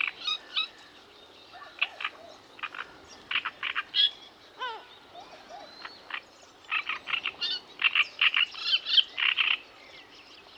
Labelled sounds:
Great Reed Warbler (Acrocephalus arundinaceus)
- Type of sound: song